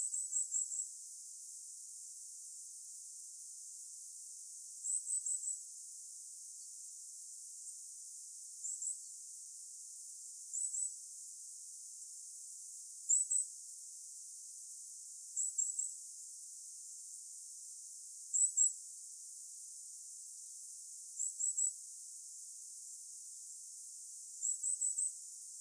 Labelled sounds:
Goldcrest (Regulus regulus)
- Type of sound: call